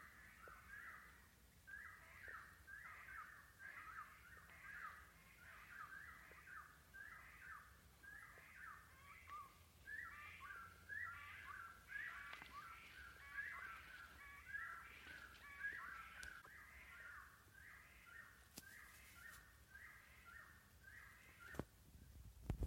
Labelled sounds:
Bearded Wood Partridge (Dendrortyx barbatus)